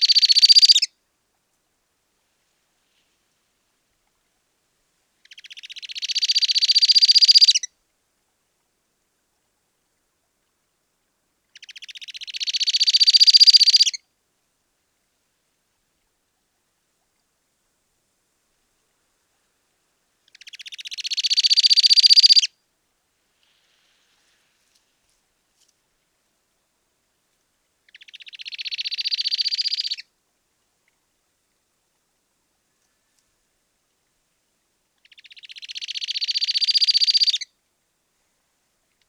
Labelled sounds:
Black-throated Thistletail (Asthenes harterti)
- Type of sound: song